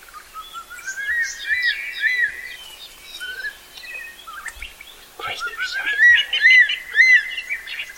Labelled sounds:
Crested Serpent Eagle (Spilornis cheela)
- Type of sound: flight call
- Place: Tmat Boey, Preah Vihear Province, Cambodia
- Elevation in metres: 70
- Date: 2015-02-07 11:00